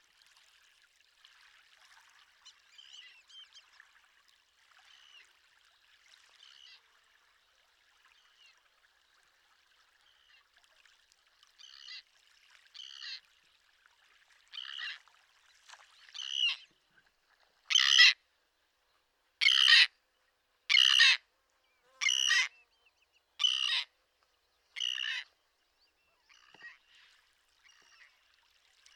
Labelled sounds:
Royal Tern (Thalasseus maximus)
- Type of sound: call, flight call
- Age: adult
- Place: Paredones, Ahome, Sinaloa, Mexico
- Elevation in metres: 0
- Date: 2020-07-03 10:00